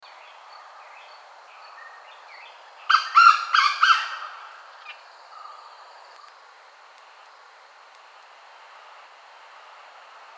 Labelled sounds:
Grey Junglefowl (Gallus sonneratii)
- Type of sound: song
- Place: Thattekad Bird Sanctuary nr Periyar River, Ernakulam, Kerala, India
- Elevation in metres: 60
- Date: 2016-02-03 06:29